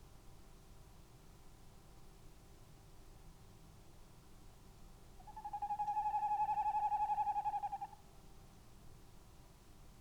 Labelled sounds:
Tawny Owl (Strix aluco)